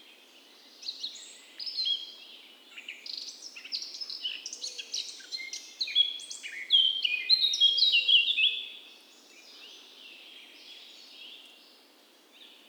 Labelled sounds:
Eurasian Blackcap (Sylvia atricapilla)